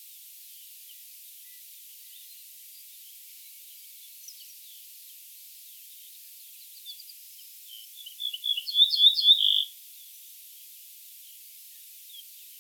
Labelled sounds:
Ortolan Bunting (Emberiza hortulana)
- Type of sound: song